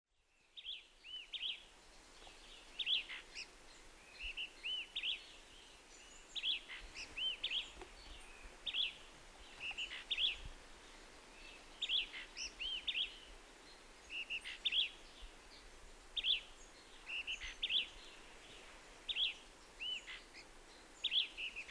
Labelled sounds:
Chilean Elaenia (Elaenia chilensis)
- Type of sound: Song
- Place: Reserva Nacional Altos de Lircay, VII Region., Chile
- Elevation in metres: 1500
- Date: 2008-02-09 08:00